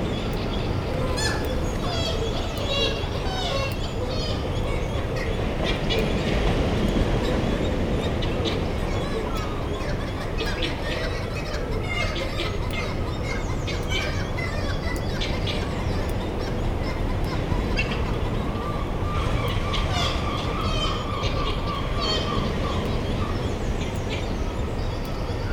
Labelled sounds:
Black-legged Kittiwake (Rissa tridactyla)